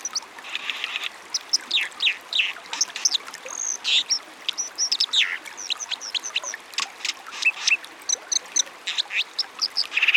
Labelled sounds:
White-throated Dipper (Cinclus cinclus)
- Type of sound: song